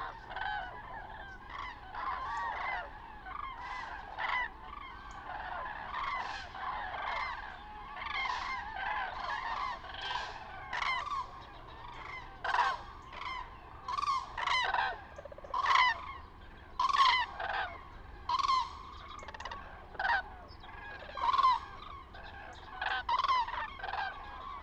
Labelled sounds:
Common Crane (Grus grus)